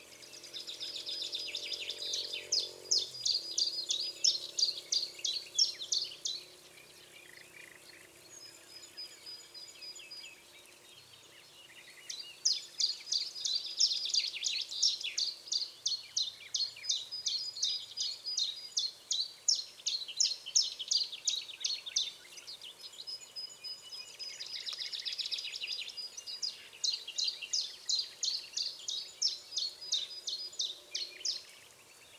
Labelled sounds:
Common Chiffchaff (Phylloscopus collybita)
- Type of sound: song